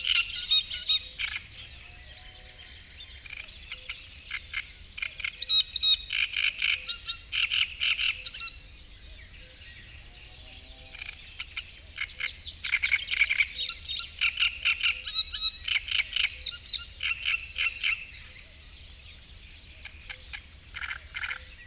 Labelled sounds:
Marsh Frog (Pelophylax ridibundus)
- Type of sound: advertisement call